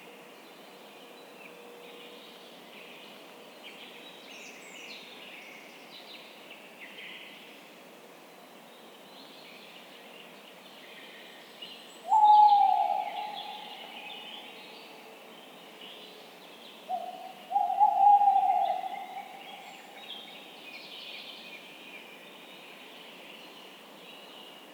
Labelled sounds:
Tawny Owl (Strix aluco)
- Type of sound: song